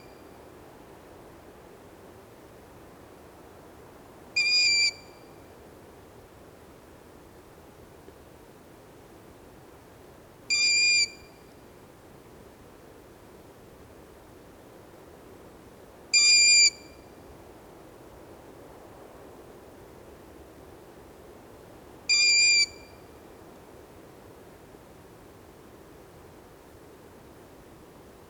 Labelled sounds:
Long-eared Owl (Asio otus)
- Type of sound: begging call